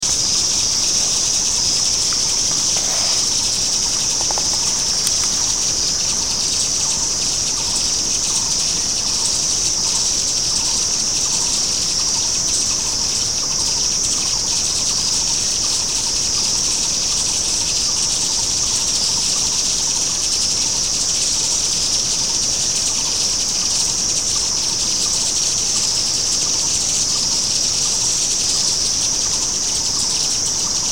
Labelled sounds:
Snowy-throated Babbler (Stachyris oglei)
- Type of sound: call
- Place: Namdapha National Park, Changlang District, Arunachal Pradesh, India
- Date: 1998-01-02
- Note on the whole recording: Flock giving thin cheet alarm calls